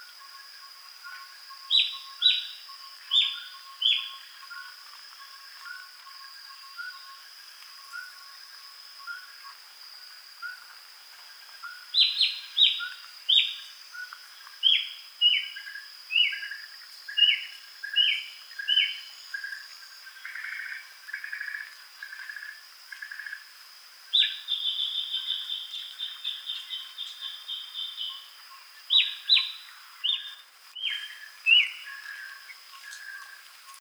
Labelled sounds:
Red-tailed Greenbul (Criniger calurus)
- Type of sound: call